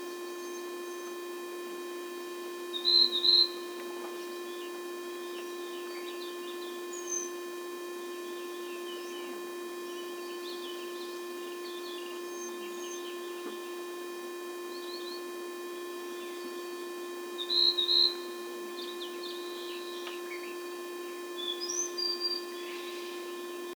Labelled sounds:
Firethroat (Calliope pectardens)